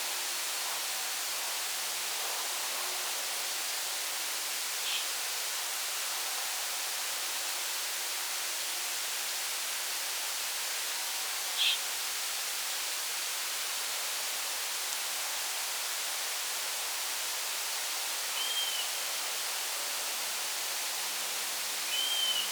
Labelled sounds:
Eurasian Stone-curlew (Burhinus oedicnemus)